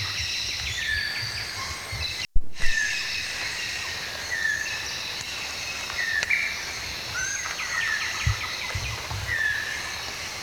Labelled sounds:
Rufous-headed Woodpecker (Celeus spectabilis)